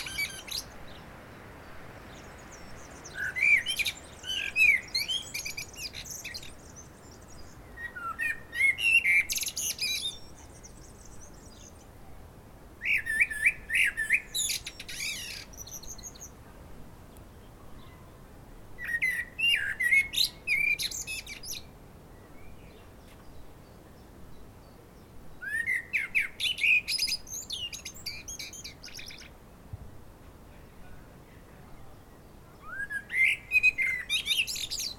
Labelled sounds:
Common Blackbird (Turdus merula)
- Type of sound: song
- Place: Bovenden Plesseweg (near Bovenden), Niedersachsen, Germany
- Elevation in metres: 170
- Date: 2019-04-22 17:00
- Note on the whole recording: One male doing a beautiful and complex song delivered from a exposed perch in a tree for almost 8 minutes. Almost sure this sound is related with mating and territorial advertisement. Recording distance was 5 meters , beautiful and sunny spring day